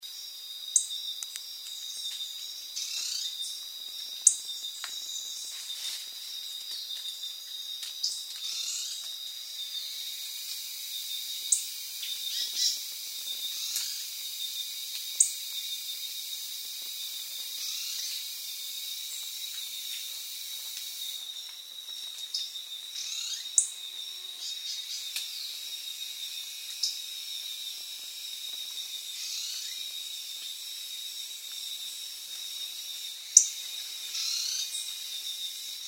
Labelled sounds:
Paria Whitestart (Myioborus pariae)
- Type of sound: call
- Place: Cerro Humo, Paria Peninsula, Sucre, Venezuela
- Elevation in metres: 900
- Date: 2005-10-29 09:00